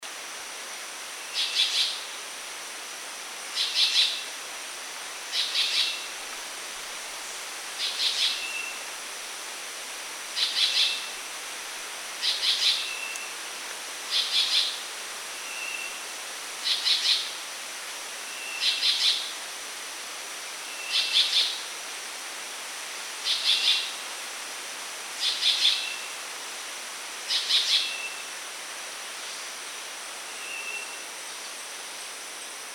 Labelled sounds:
White-capped Monarch (Monarcha richardsii)
- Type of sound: call
- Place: Kolombangara, Hambere-Camp Prof route 450-600m, New Georgia Group, Western Province, Solomon Islands
- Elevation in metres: 450
- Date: 2015-09-05 10:52